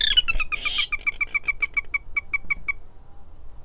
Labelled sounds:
Sora (Porzana carolina)
- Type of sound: call
- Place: 5 (near Coushatta), Red River Parish, Louisiana, United States
- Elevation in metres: 40
- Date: 2013-12-31 16:05
- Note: Missed part of whinny. Same, just after XC215678 VIRA grunt series beings just before 01. Also clapped. See another full sora whinny, recorded just after this at VIRA XC215680